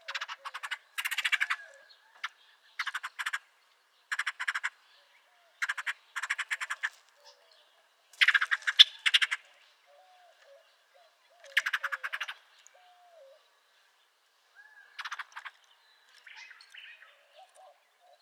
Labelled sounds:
Curve-billed Thrasher (Toxostoma curvirostre)
- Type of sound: interaction calls